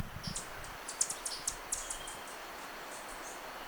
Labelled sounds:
Speckled Tanager (Ixothraupis guttata)
- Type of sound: flight call
- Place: Finca La Garantía, Vereda Brisas del Tonce, Chameza, Casanare, Colombia
- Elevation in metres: 1500
- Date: 2015-04-10 07:00
- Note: ID accurancy: 100%. Habitat: low montane second growth forest. Distance to mic: 20 m. Tascam DR-100MKII Reference: 150410_0042A